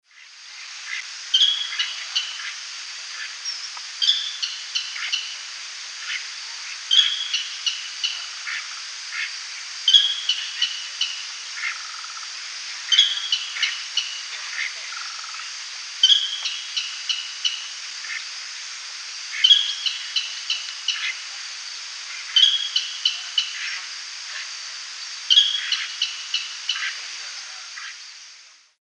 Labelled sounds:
Blackish Rail (Pardirallus nigricans)
- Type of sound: song
- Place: Yacutinga Lodge, Andresito, Misiones, Argentina
- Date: 2003-03-20